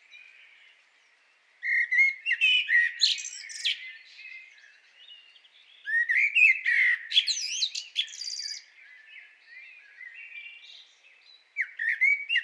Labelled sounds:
Common Blackbird (Turdus merula)
- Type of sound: song